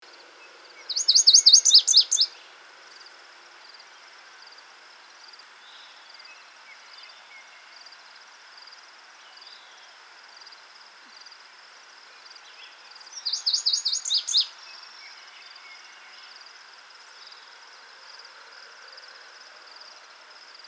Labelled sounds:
Lazuli Bunting (Passerina amoena)
- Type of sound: song
- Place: Prairie Trail, Custer State Park, South Dakota, United States
- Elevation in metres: 1300
- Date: 2015-06-23 07:40
- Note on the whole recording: Songs from a bird perched at the top of a tree in riparian area near the beginning of the trail. Different bird than XC254461. Filtered lightly below 1kHz